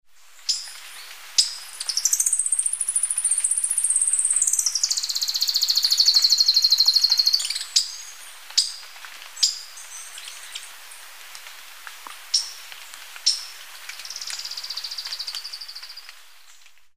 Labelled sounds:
Streaked Tuftedcheek (Pseudocolaptes boissonneautii)
- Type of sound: call, song
- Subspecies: boissonneautii
- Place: Pichincha: Tandayapa ridge 3 km SSW Tandayapa, Ecuador
- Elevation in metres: 2250